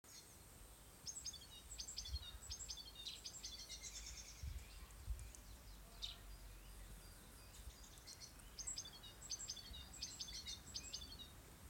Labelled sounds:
Great Tit (Parus major)
- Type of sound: call
- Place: Frederiksværk, Halsnæs Municipality, Capital Region of Denmark, Denmark
- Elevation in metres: 30
- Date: 2019-04-19 16:00
- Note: Uncommon, accelerated, mechanical call from Great Tit